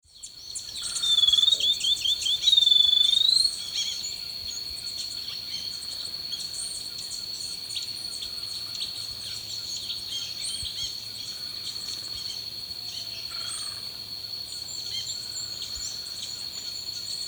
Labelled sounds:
Chestnut-crowned Becard (Pachyramphus castaneus)
- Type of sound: song
- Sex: female, male
- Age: adult
- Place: Lençois, Bahia. Road to Remanso, Brazil
- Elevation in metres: 480
- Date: 2020-05-10 07:00